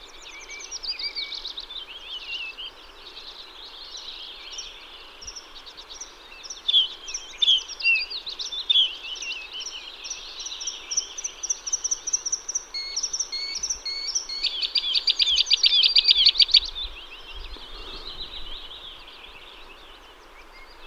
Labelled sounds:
Bluethroat (Luscinia svecica)
- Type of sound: song